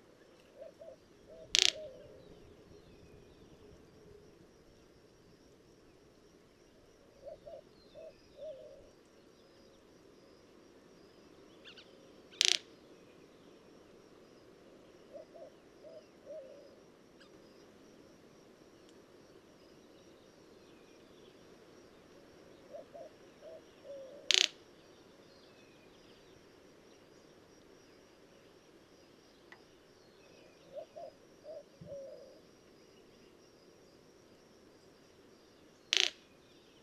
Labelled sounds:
Greater Roadrunner (Geococcyx californianus)
- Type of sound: bill rattle